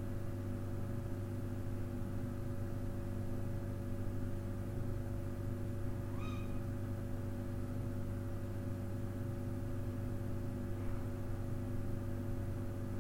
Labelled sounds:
Tawny Owl (Strix aluco)
- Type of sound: call